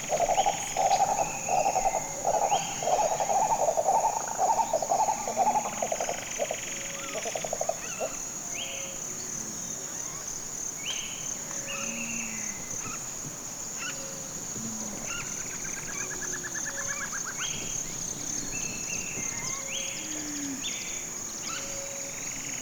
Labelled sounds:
Green Ibis (Mesembrinibis cayennensis)
- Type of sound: song
- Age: adult
- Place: Laguna Hato Chico - San Martín, Meta, Colombia
- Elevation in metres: 220
- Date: 2023-04-23 06:00